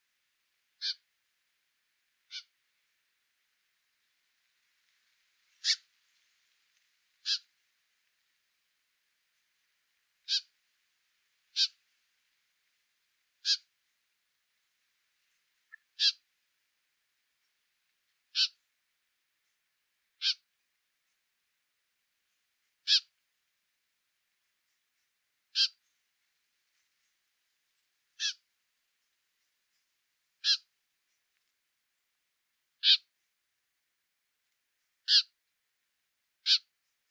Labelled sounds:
Cozumel Vireo (Vireo bairdi)
- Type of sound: call
- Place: San Miguel, Cozumel, Quintana Roo, Mexico
- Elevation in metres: 10
- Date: 2016-08-11 16:00